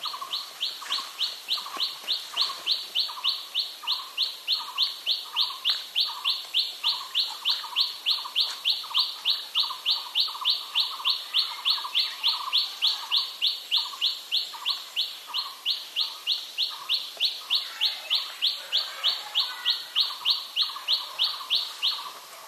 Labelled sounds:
Little Spiderhunter (Arachnothera longirostra)
- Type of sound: song
- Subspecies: sordida
- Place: 西双版纳热带植物园热带雨林, Xi Shuang Ban Na Dai Zu Zi Zhi Zhou, Yunnan, China
- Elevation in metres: 600
- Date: 2024-02-06 12:13
- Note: bird singing in a small grove of plantain forest under the canopy of the rainforest, singing continuously and later being lured out with playback. this recording is mistakenly taken at the lowest quality of intake of my recorder, and so are most of my Yunnan recordings during the trip. Therefore though the bird is loud and close, B